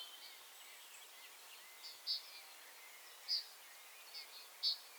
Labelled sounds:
Yellowhammer (Emberiza citrinella)
- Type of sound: call
- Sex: male
- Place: Carneville, Manche, Normandie, France
- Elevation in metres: 80
- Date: 2020-04-08 18:00
- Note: Two birds are calling